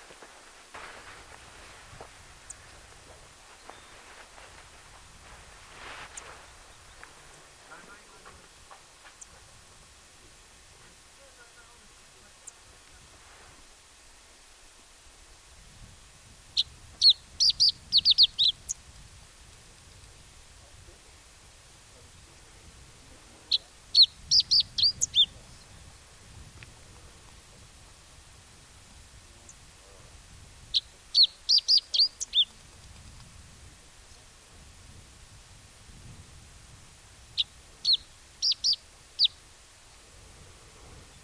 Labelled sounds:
Tibetan Bunting (Emberiza koslowi)
- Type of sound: song